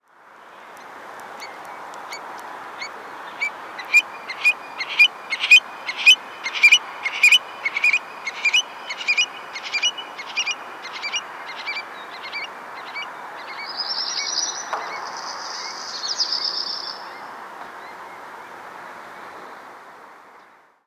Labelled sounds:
Eurasian Stone-curlew (Burhinus oedicnemus)
- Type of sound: nocturnal flight call
- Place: Tarnos, Landes, Nouvelle-Aquitaine, France
- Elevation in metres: 40
- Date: 2022-04-07 05:55